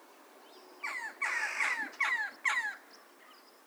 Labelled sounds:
Western Jackdaw (Coloeus monedula)
- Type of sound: call
- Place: Kerlouan, France
- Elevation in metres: 10
- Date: 2023-11-24 08:30